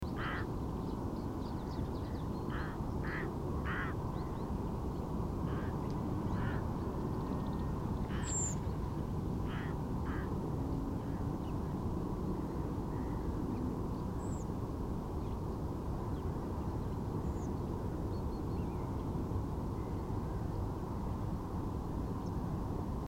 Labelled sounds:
Redwing (Turdus iliacus)
- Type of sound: flight call
- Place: Landshut, Lower Bavaria, Bavaria, Germany
- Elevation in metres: 400
- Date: 2017-10-31 07:30
- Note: The recording has not changed